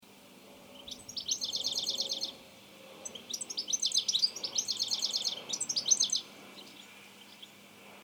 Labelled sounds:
European Goldfinch (Carduelis carduelis)
- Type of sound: song
- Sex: male
- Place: Thurrock (near Chafford Hundred), Essex, England, United Kingdom
- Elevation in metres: 20
- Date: 2012-05-21 08:30